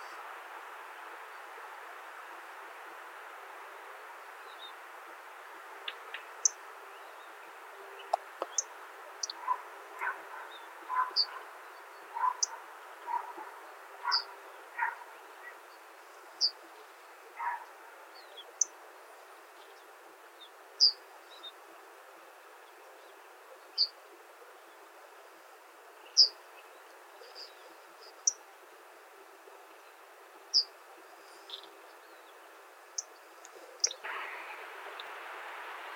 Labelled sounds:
Yellowhammer (Emberiza citrinella)
- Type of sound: call